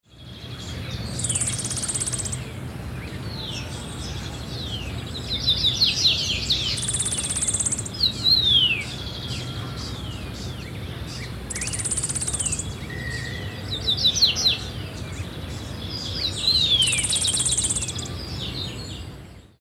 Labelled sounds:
Rusty Flowerpiercer (Diglossa sittoides)
- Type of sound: song
- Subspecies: decorata
- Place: Pichincha: La Buena Esperanza, Tumbaco, Ecuador
- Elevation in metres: 2300
- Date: 1999-04-22 11:25